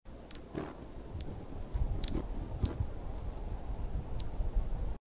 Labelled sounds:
Rivoli's Hummingbird (Eugenes fulgens)
- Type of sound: call
- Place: Portal, Arizona, United States
- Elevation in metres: 1400
- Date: 2013-04-18 16:39
- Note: the most common call, doubled at times